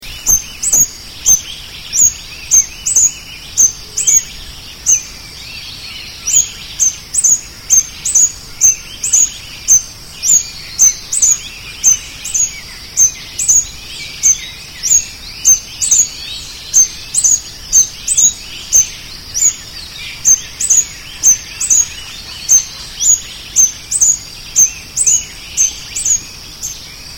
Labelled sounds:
Scale-throated Hermit (Phaethornis eurynome)
- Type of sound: song
- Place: Parque do Zizo, Sao Paulo State, Brazil
- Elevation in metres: 630
- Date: 2005-11-19 6:15